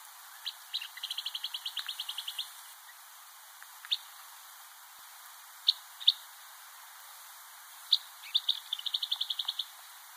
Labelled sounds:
Western Kingbird (Tyrannus verticalis)
- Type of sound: call
- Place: Blythe, Riverside County, California, United States
- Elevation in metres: 90
- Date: 2020-03-30 08:00
- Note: Sputtering call